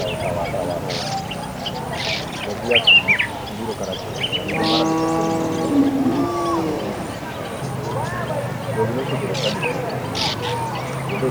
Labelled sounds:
Brown-throated Martin (Riparia paludicola)
- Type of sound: flight call
- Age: adult
- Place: North Karachuonyo (near Kendu Bay), East Karachuonyo, Homa Bay County, Kenya
- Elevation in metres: 1200
- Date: 2023-05-30 16:30